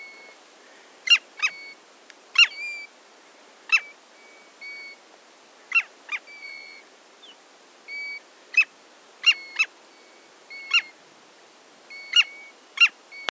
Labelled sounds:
Long-tailed Jaeger (Stercorarius longicaudus)
- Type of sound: alarm call